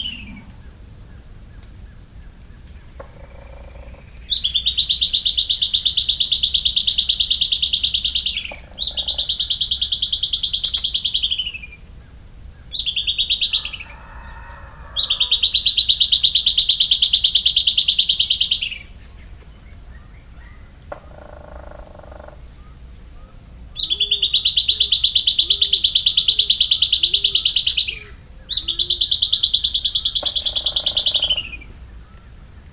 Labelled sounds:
Silvered Antbird (Sclateria naevia)
- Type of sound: song